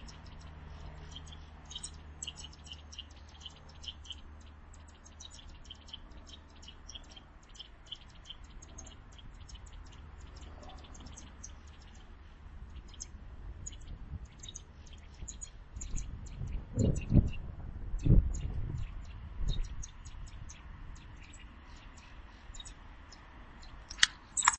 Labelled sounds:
Eurasian Nuthatch (Sitta europaea)